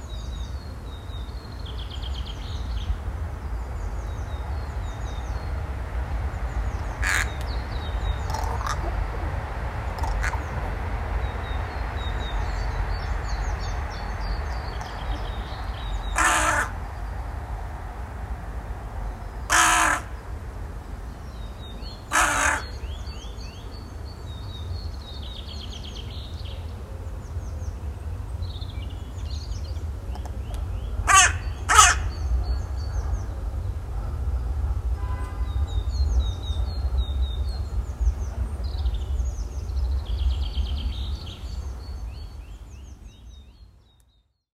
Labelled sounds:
Carrion Crow (Corvus corone)